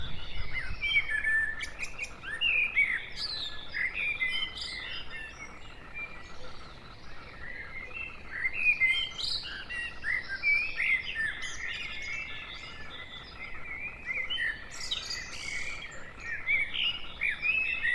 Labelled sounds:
Common Blackbird (Turdus merula)
- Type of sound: song
- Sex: male
- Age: adult
- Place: Poitiers, Vienne, Nouvelle-Aquitaine, France
- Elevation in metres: 110
- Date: 2020-04-04 07:00